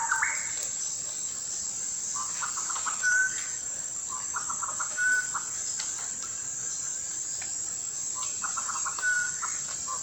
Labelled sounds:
Song Wren (Cyphorhinus phaeocephalus)
- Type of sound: song